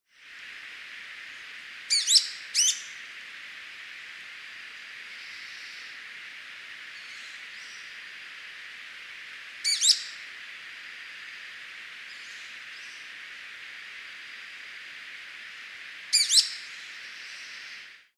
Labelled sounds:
Golden-crowned Flycatcher (Myiodynastes chrysocephalus)
- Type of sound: song
- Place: Pozuzo area, Pasco, Peru
- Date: 2008-08-04 07:30
- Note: ID certainty 100%. (Archiv. tape 537 side A track 19 seq. A)